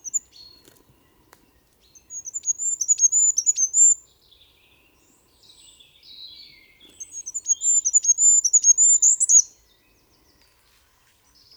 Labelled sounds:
Goldcrest (Regulus regulus)
- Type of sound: song